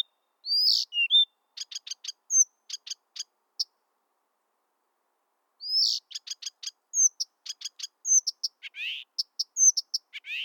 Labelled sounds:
Blyth's Reed Warbler (Acrocephalus dumetorum)
- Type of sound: song